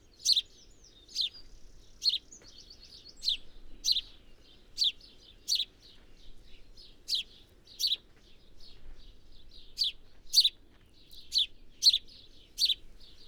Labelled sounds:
House Sparrow (Passer domesticus)
- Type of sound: song